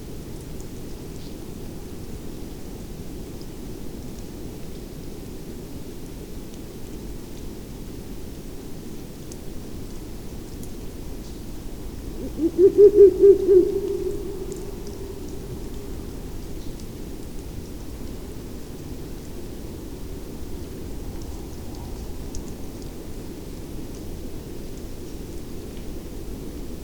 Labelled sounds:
Ural Owl (Strix uralensis)
- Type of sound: alarm call